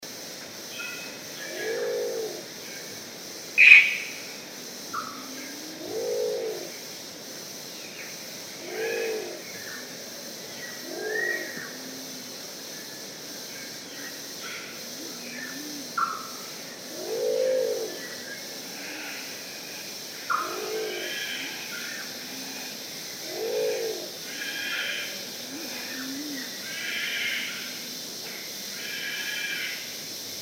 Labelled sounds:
Red-knobbed Imperial Pigeon (Ducula rubricera)
- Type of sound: call
- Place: Pokili Reserve, New Britain, Bismarck Archipelago, Papua New Guinea
- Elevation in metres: 30
- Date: 2007-07-08 09:11